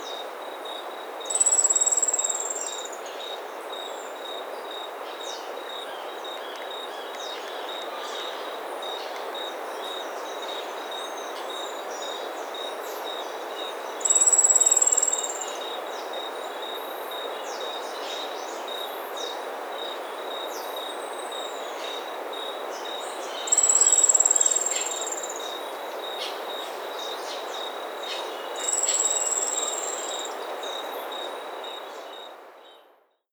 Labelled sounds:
Greyish Piculet (Picumnus granadensis)
- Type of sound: song
- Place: Santuario de Flora y Fauna Otún-Quimbaya, Pereira, Risaralda, Colombia
- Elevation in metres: 1700
- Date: 2018-11-13 06:30